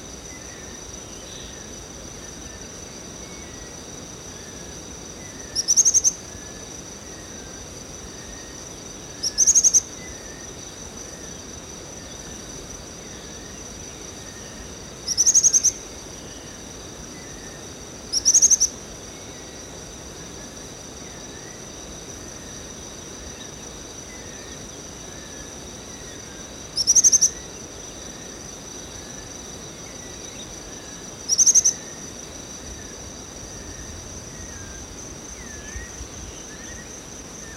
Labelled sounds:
Tropical Kingbird (Tyrannus melancholicus)
- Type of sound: call